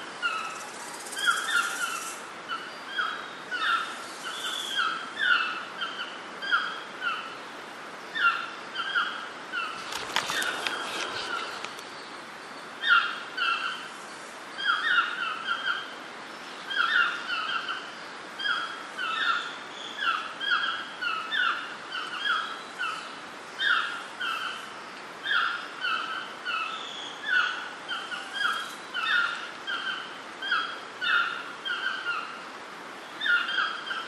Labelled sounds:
Yellow-throated Toucan (Ramphastos ambiguus)
- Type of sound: song